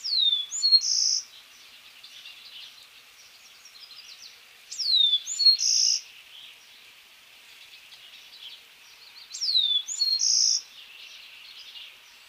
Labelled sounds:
Bewick's Wren (Thryomanes bewickii)
- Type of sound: song